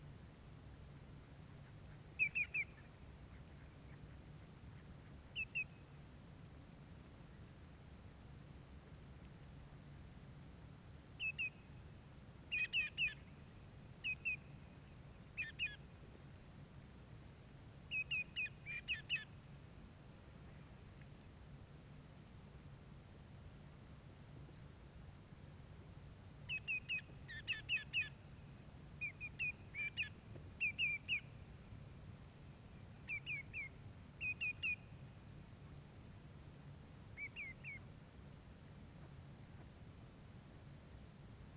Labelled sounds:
Common Greenshank (Tringa nebularia)
- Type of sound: call
- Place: Gmina Rydzyna (near Dąbcze), leszczyński, Wielkopolskie, Poland
- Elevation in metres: 90
- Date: 2019-08-27 02:11